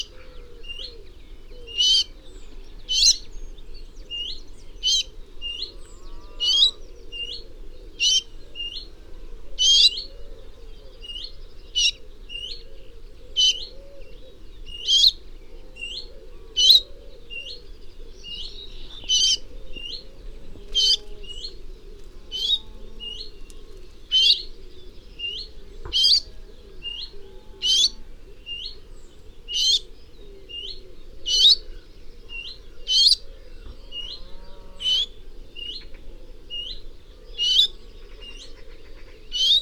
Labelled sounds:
Willow Warbler (Phylloscopus trochilus)
- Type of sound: call
- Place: Ryedale District (near Helperthorpe), North Yorkshire, England, United Kingdom
- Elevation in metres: 80
- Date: 2009-07-19 05:38
- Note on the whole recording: Willow warbler calls ... not filtered ... parabolic ... two birds ... adult with fledgling ..? and cattle